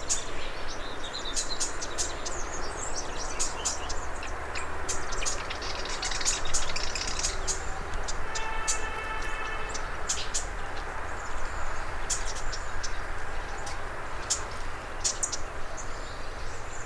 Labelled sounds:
Marsh Wren (Cistothorus palustris)